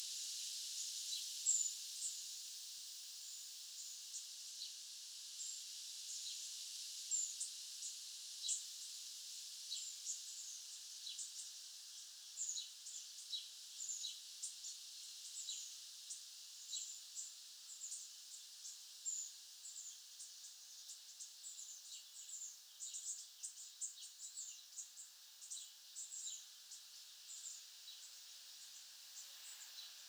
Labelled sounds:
American Bushtit (Psaltriparus minimus)
- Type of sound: call
- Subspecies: personatus
- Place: Mx, Distrito Federal, Lomas de Bezares, Calle Colina, Mexico
- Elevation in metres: 2400
- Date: 2019-06-08 18:00